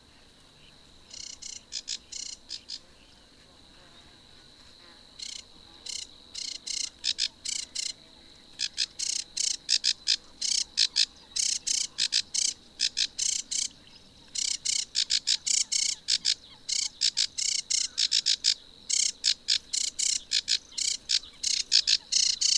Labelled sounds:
Sedge Warbler (Acrocephalus schoenobaenus)
- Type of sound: song